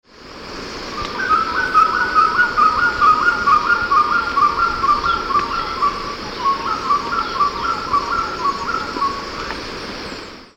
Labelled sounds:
Rufous-fronted Wood Quail (Odontophorus erythrops)
- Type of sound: song
- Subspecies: parambae
- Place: Santo Domingo: Loma Panecillo, Ecuador
- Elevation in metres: 700
- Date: 1991-11-15 6:10